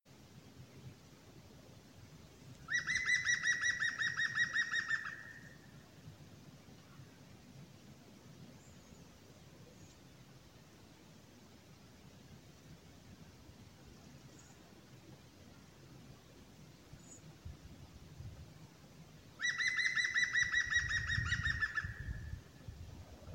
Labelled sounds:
European Green Woodpecker (Picus viridis)
- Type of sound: song
- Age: adult
- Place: Kopačevo, Općina Bilje, Osijek-Baranja County, Croatia
- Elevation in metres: 80
- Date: 2022-01-25 11:30